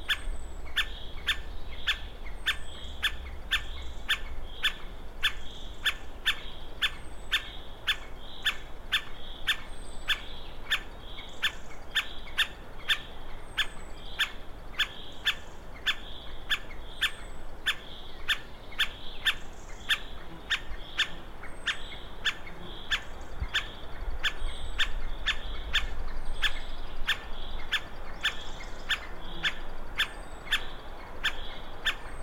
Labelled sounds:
Eurasian Three-toed Woodpecker (Picoides tridactylus)
- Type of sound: alarm call